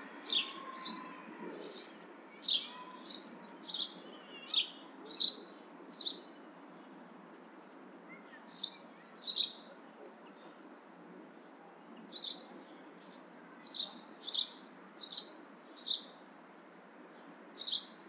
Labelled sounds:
House Sparrow (Passer domesticus)
- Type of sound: call